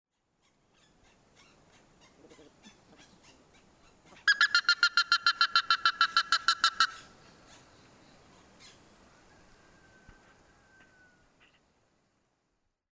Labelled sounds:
Plumbeous Ibis (Theristicus caerulescens)
- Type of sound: call
- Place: Rocha, Uruguay
- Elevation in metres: 0
- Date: 2014-03-13 11:00